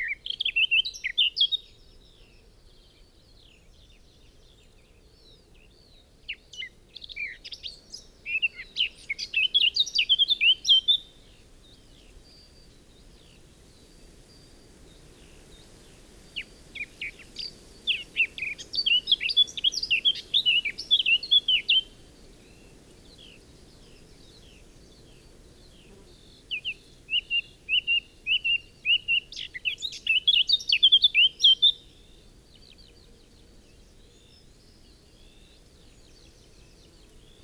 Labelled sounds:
Eurasian Blackcap (Sylvia atricapilla)
- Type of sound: song